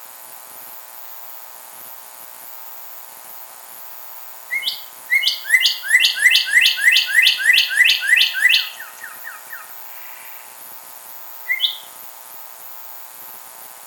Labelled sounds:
Northern Cardinal (Cardinalis cardinalis)
- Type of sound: song
- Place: South Burlington, Chittenden County, Vermont, United States
- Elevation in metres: 110
- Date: 2022-03-11 05:30
- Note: Incidentally recorded at NFC station